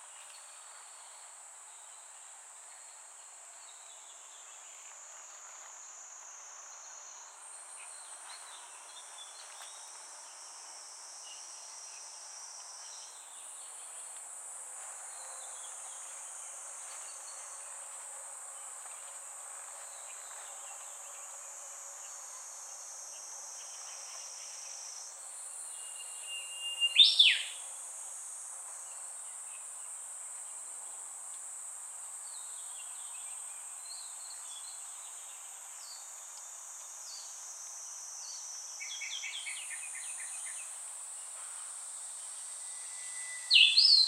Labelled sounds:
Brown-flanked Bush Warbler (Horornis fortipes)
- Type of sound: song